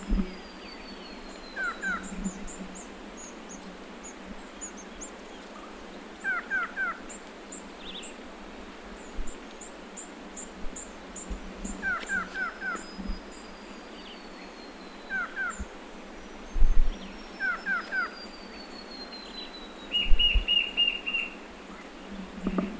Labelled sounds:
White-shouldered Fire-eye (Pyriglena leucoptera)
- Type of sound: song